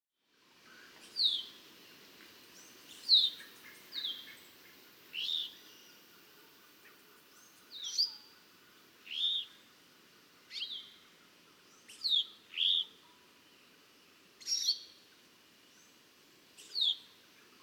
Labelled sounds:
Thick-billed Euphonia (Euphonia laniirostris)